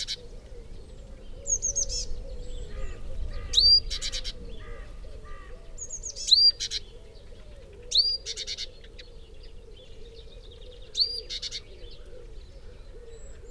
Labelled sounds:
Great Tit (Parus major)
- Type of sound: call